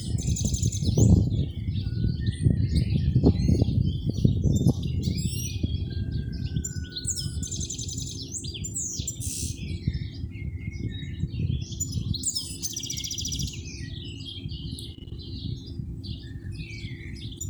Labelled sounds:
European Goldfinch (Carduelis carduelis)